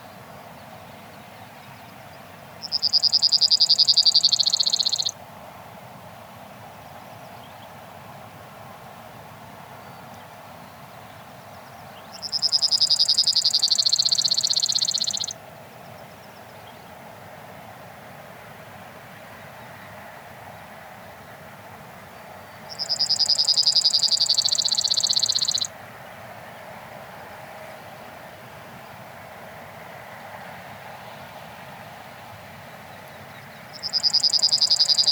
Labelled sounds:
Brewer's Sparrow (Spizella breweri)
- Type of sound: song